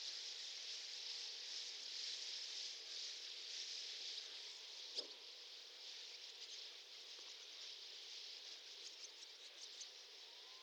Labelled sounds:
Sand Martin (Riparia riparia)
- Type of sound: flight call